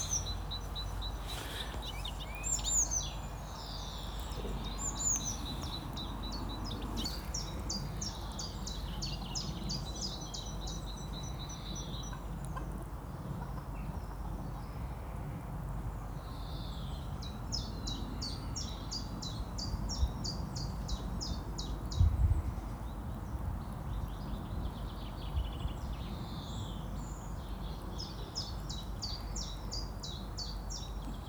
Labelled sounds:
Common Chiffchaff (Phylloscopus collybita)
- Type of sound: song